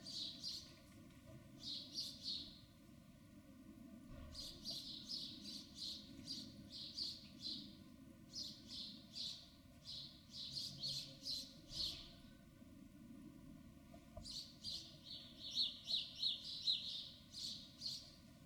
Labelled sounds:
House Sparrow (Passer domesticus)